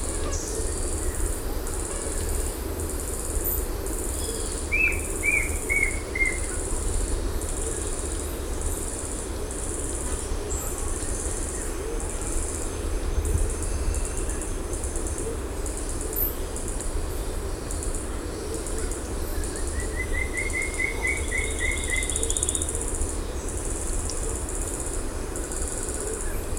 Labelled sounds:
Cocoa Woodcreeper (Xiphorhynchus susurrans)
- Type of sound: song